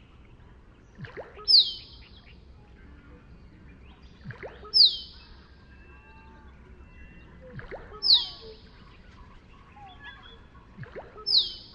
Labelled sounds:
Musk Duck (Biziura lobata)
- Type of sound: song